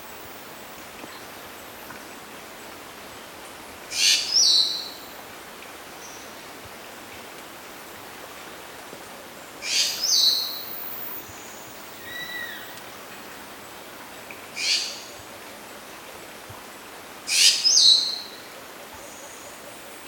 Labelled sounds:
Tablas Drongo (Dicrurus menagei)
- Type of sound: call